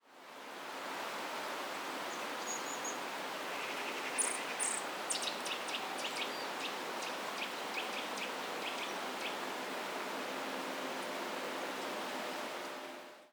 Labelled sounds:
European Crested Tit (Lophophanes cristatus)
- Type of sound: call
- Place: Gemeinde Schlins (near Schlins), Feldkirch, Vorarlberg, Austria
- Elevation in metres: 550
- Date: 2021-12-14 12:30
- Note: alarm calls of Magpie and Nuthatch beginning at (0:03) call at (0:05) between Nuthatch-calls not identified ... ? ~4.8kHz ZOOM H4n Pro (+ Windshield) on a roof under the canopy of an old oak tree, in our garden, edge of forest recording modified